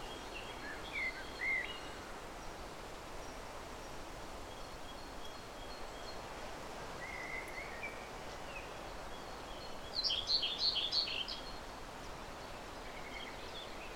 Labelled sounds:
Garden Warbler (Sylvia borin)
- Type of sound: song